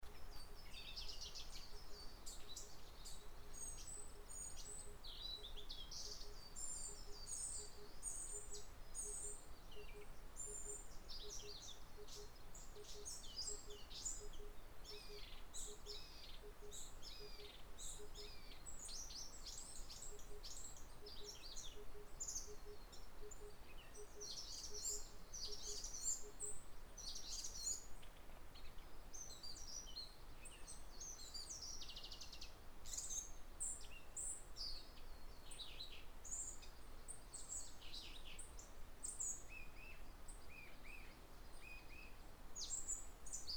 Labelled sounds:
Asian Brown Flycatcher (Muscicapa dauurica)
- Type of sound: song
- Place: Kundur, Arkharinskiy rayon, Amurskaya oblast', Russian Federation
- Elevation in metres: 180
- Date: 2017-05-20 09:00